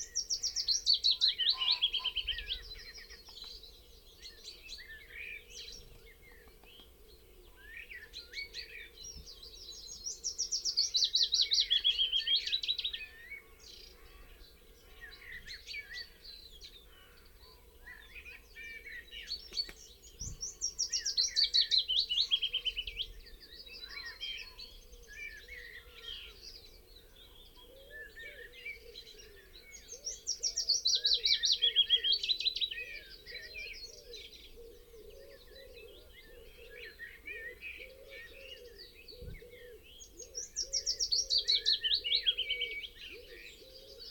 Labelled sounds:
Willow Warbler (Phylloscopus trochilus)
- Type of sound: song